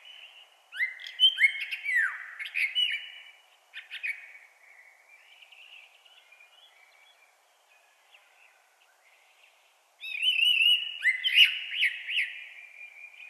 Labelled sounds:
Chinese Blackbird (Turdus mandarinus)